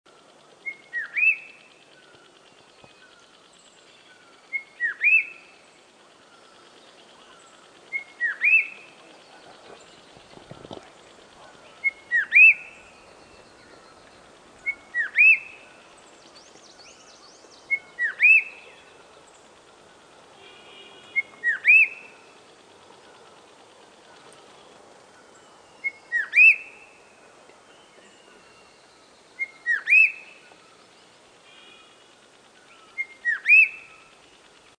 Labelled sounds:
Black-headed Shrike-babbler (Pteruthius rufiventer)
- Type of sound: song
- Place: Mindat, Chin State, Myanmar
- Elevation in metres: 2500
- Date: 2018-04-02 12:30